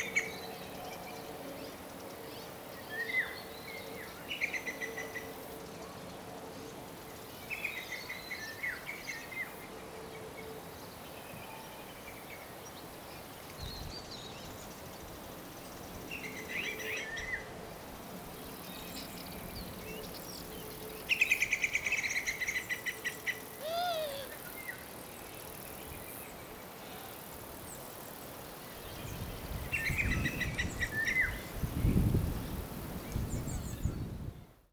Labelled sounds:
Iberian Green Woodpecker (Picus sharpei)
- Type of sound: call